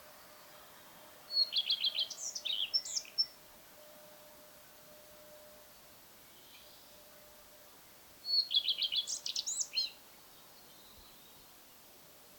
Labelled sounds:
Common Redstart (Phoenicurus phoenicurus)
- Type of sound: song